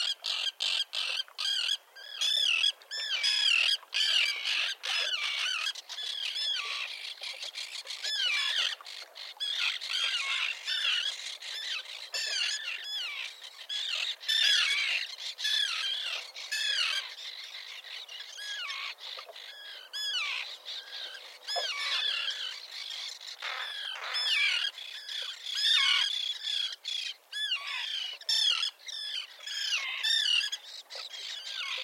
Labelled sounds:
Common Tern (Sterna hirundo)